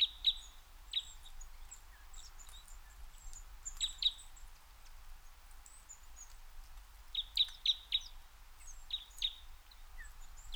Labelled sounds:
Red Crossbill (Loxia curvirostra)